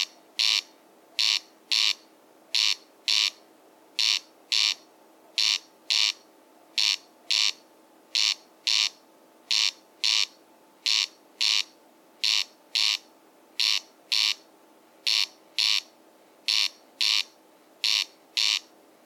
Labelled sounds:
Corn Crake (Crex crex)
- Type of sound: song